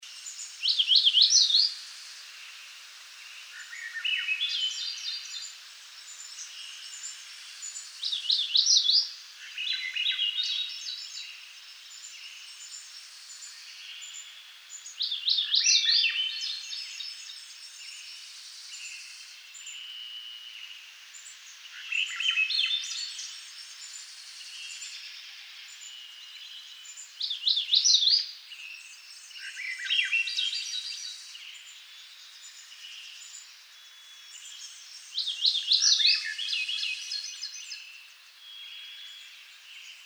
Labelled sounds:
Magnolia Warbler (Setophaga magnolia)
- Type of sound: song
- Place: Beaver Lake Recreation Site, Liard Highway Km 10, British Columbia, Canada
- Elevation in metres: 550
- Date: 2014-06-15 03:25